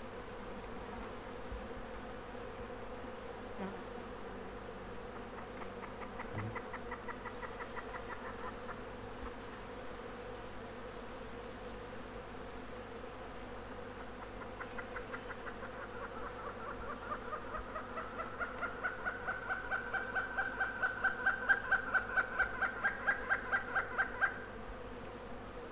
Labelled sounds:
Grey-headed Kite (Leptodon cayanensis)
- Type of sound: call